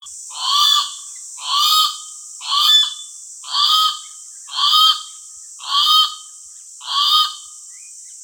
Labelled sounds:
Channel-billed Cuckoo (Scythrops novaehollandiae)
- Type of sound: call
- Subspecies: novaehollandiae
- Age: adult
- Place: Lake Bennett, Coomalie Shire, Northern Territory, Australia
- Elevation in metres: 60
- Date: 2022-10-08 10:02